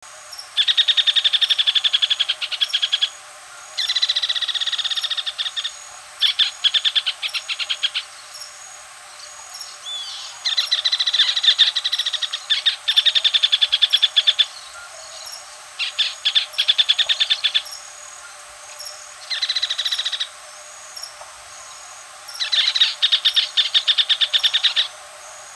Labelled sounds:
Rusty-backed Antwren (Formicivora rufa)
- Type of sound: song
- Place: Três Lagoas, Três Lagoas, Mato Grosso do Sul, Brazil
- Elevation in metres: 320
- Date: 2019-07-28 05:30